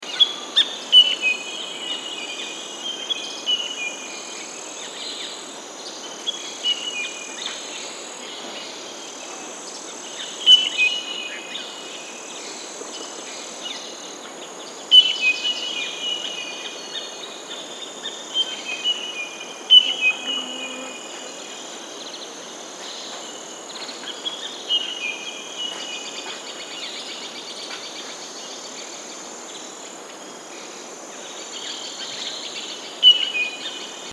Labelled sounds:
Black Bulbul (Hypsipetes leucocephalus)
- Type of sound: song
- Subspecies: nigrescens
- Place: Mishmi Hills, nr Tawarigaon (1), Arunachal Pradesh, India
- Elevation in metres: 900
- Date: 2013-04-13 11:05
- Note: Singing from the top of a tall tree. Same individual as on XC157793